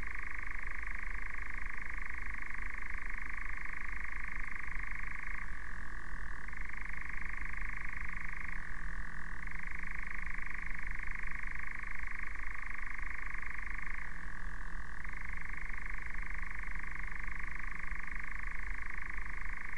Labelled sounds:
European Nightjar (Caprimulgus europaeus)